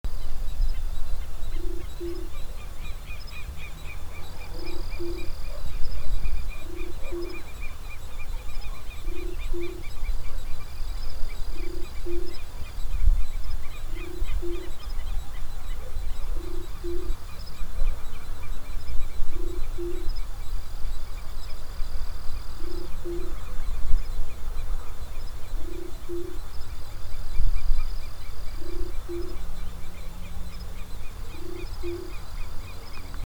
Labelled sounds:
Nacunda Nighthawk (Chordeiles nacunda)
- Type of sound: song
- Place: Dunas, área de proteção ambiental, Las Acácias - Pelotas, Rio Grande do Sul, Brazil
- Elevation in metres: 0
- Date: 2008-12-05 22:42